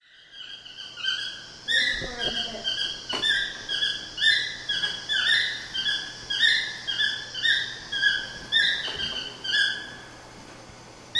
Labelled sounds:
Yellow-throated Toucan (Ramphastos ambiguus)
- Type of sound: call
- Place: Arenal Observatory Lodge, Fortuna, Costa Rica
- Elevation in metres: 750
- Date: 2015-07-15 17:30
- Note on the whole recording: Pair calling at dusk from lodge gardens